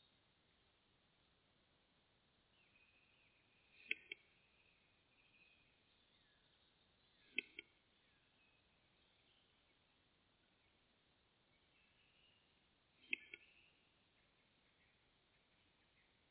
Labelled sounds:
Western Capercaillie (Tetrao urogallus)
- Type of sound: song